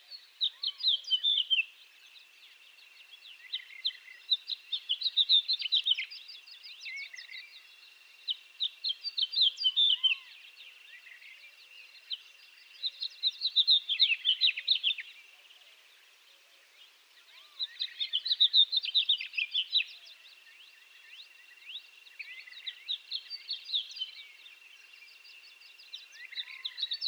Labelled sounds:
House Finch (Haemorhous mexicanus)